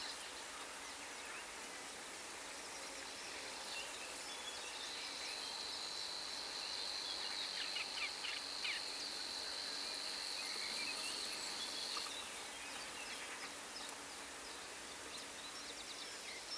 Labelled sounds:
Savi's Warbler (Locustella luscinioides)